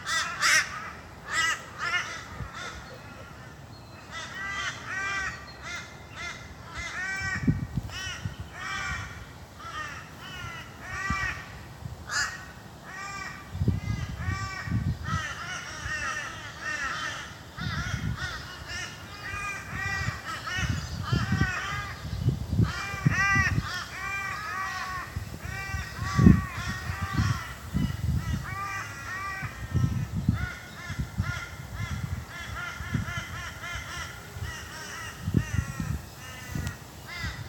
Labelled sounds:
Torresian Crow (Corvus orru)
- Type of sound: call